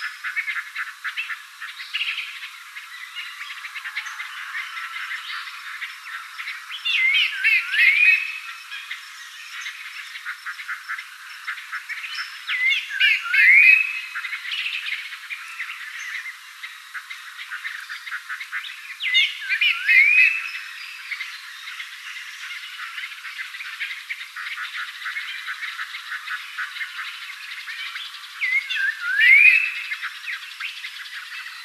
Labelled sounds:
Tanzanian Illadopsis (Illadopsis distans)
- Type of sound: song